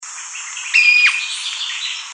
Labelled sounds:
Narrow-billed Woodcreeper (Lepidocolaptes angustirostris)
- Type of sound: call
- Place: Parapetiguasu, Serrania Imboche, Santa Cruz, Bolivia
- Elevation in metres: 1000
- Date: 2004-09-04 11:18